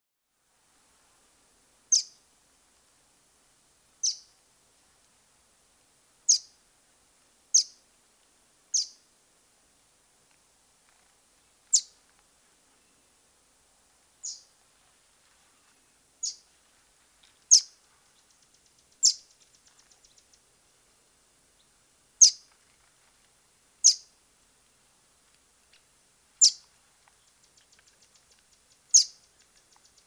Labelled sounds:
Verdin (Auriparus flaviceps)
- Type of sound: call
- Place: Patagonia Lake SP, Santa Cruz County, Arizona, United States
- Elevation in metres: 1200
- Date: 2016-12-27 10:30